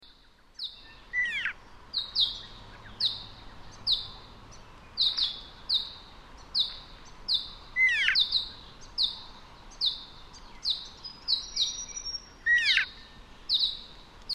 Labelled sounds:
Black-faced Cuckooshrike (Coracina novaehollandiae)
- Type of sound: call
- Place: Missionary Road, North Bruny, Tasmania, Australia
- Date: 2023-10-30 12:00